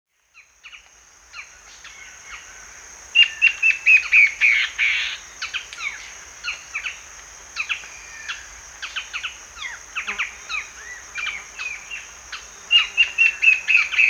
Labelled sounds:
Peruvian Warbling Antbird (Hypocnemis peruviana)
- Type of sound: song
- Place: Sabalillo, Loreto, Peru
- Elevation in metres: 100